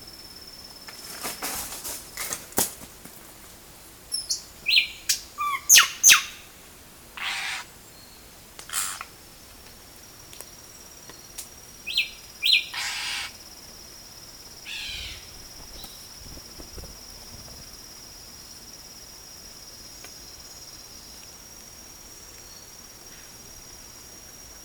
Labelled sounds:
Thrush Nightingale (Luscinia luscinia)